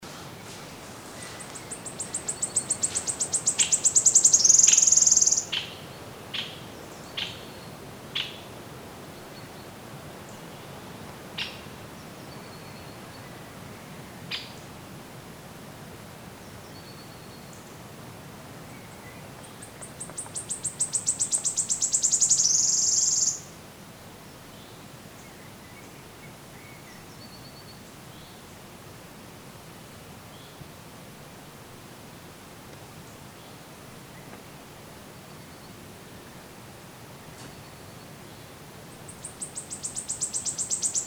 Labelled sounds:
Wood Warbler (Phylloscopus sibilatrix)
- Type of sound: song, song and alternate song
- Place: Sweden Hallands Väderö, Sweden
- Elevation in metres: 10
- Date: 2011-05-05 11:10